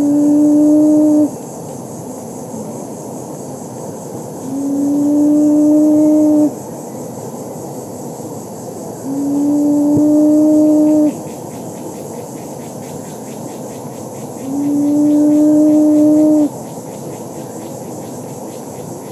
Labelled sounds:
Rufous-vented Ground Cuckoo (Neomorphus geoffroyi)
- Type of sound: song